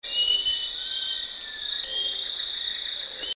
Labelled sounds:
African Dwarf Kingfisher (Ispidina lecontei)
- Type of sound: call, flight call
- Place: Korup National Park, Cameroon
- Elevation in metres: 100
- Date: 2012-03-30
- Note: One flew by as I was recording the Forest Robin